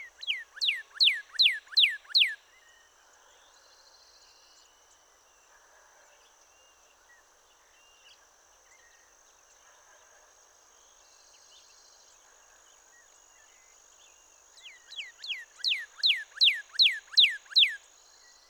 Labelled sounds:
Northern Cardinal (Cardinalis cardinalis)
- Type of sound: song